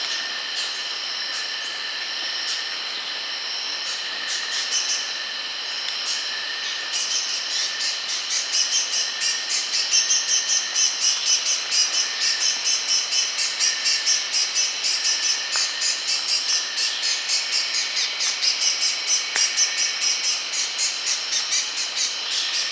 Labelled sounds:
White-bellied Erpornis (Erpornis zantholeuca)
- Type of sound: begging call